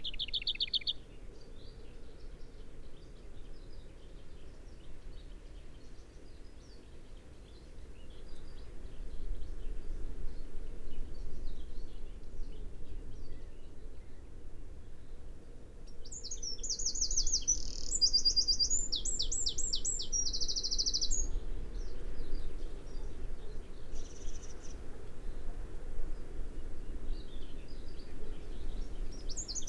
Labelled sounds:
Lesser Whitethroat (Curruca curruca)
- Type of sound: song